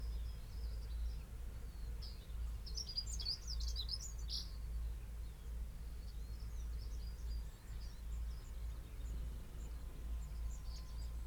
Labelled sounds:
Dunnock (Prunella modularis)
- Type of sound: song
- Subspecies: occidentalis
- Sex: male
- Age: adult
- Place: Ryedale District (near West Lutton), North Yorkshire, England, United Kingdom
- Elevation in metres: 90
- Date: 2021-04-10 08:34
- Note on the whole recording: Dunnock song ... dpa 4060s clipped to bag to Zoom H5 ... unedited unattended recording ... background noise